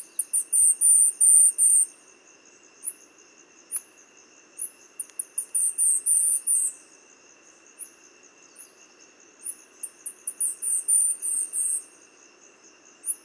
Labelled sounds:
Pectoral Sparrow (Arremon taciturnus)
- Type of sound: song